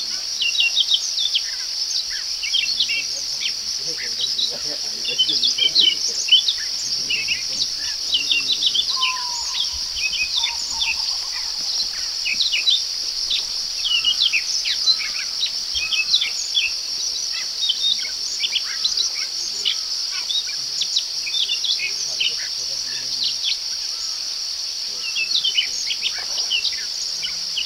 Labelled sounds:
Chinese Rubythroat (Calliope tschebaiewi)
- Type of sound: song